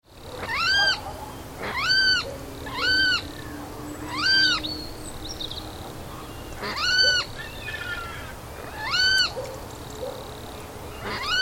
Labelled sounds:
Water Rail (Rallus aquaticus)
- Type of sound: call
- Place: Veiga da Cruz, Brañas de Laíño, Dodro, A Coruña, Galicia, Spain
- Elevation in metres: 0
- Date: 2021-09-12 19:30